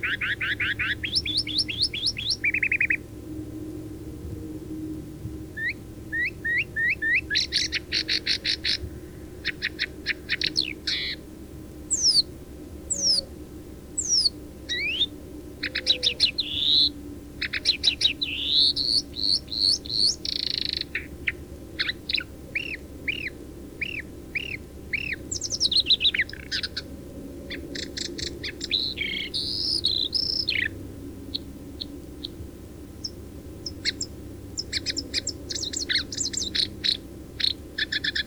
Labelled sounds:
Marsh Warbler (Acrocephalus palustris)